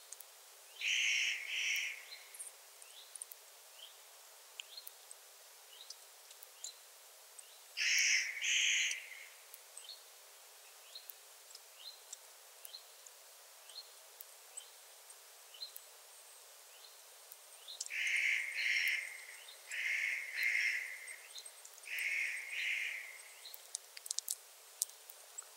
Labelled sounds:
Spotted Nutcracker (Nucifraga caryocatactes)
- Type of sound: call